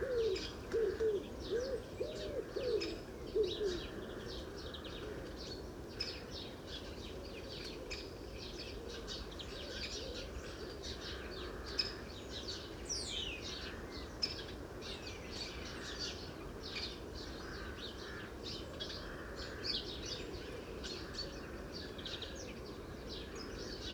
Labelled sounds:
Great Spotted Woodpecker (Dendrocopos major)
- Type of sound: call